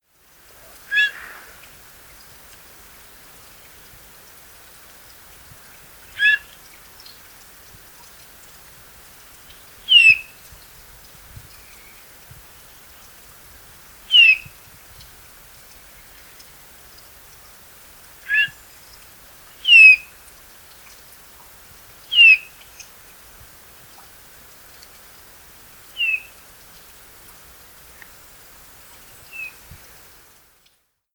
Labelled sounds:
Azores Bullfinch (Pyrrhula murina)
- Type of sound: song
- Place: Povoaçao, S.Miguel, Açores, Portugal
- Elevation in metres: 400
- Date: 2011-10-21 07:00